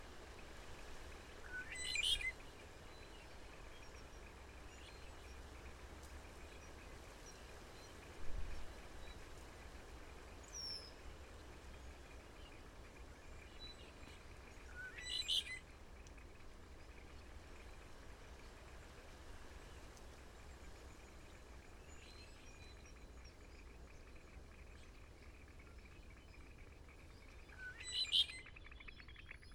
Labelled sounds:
Red-winged Blackbird (Agelaius phoeniceus)
- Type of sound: call, song
- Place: Paredones, Ahome, Sinaloa, Mexico
- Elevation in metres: 0
- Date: 2020-06-23 19:30